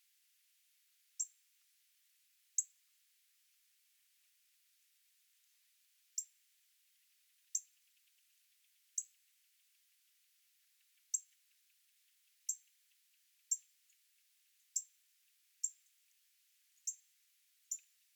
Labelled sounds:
Northern Cardinal (Cardinalis cardinalis)
- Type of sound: call